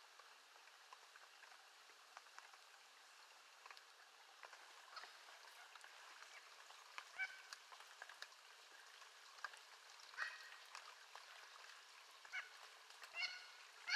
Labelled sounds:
Eared Quetzal (Euptilotis neoxenus)
- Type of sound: song